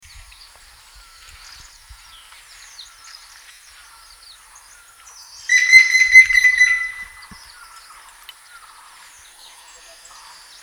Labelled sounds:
Grey-headed Woodpecker (Picus canus)
- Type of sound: call
- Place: Kaladhungi, Nainital, Uttarakhand, India
- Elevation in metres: 420
- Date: 2016-04-06 11:30